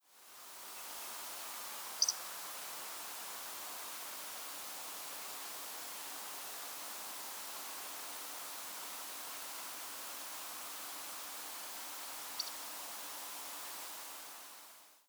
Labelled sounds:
Eurasian Woodcock (Scolopax rusticola)
- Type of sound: nocturnal flight call
- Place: Tartu, Tartu City, Tartu maakond, Estonia
- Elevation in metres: 70
- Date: 2022-04-12 05:00